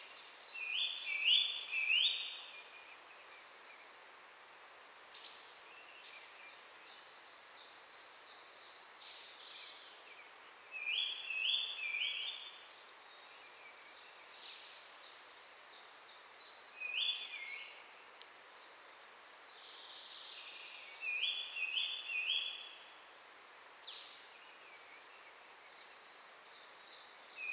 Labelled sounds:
Eurasian Nuthatch (Sitta europaea)
- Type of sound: call